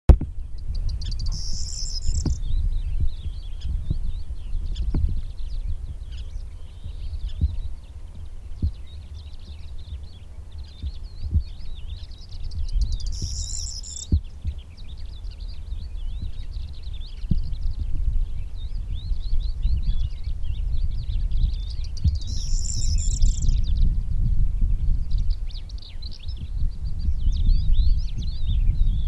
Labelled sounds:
Corn Bunting (Emberiza calandra)
- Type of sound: song
- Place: adriano, dos hermanas, sevilla, andalucía, Spain
- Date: 2014-05-06